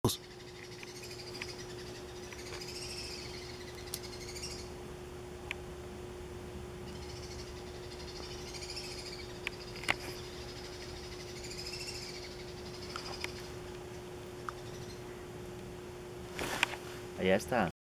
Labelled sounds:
Gold-ringed Tanager (Bangsia aureocincta)
- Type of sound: song
- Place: DMI Arrayanal (Sector la Linda) Mistrato, Risaralda, Colombia
- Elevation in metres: 2300
- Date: 2013-08-18 11:30